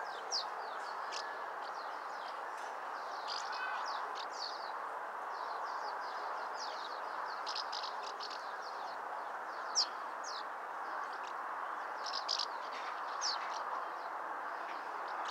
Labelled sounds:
Common House Martin (Delichon urbicum)
- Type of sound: flight call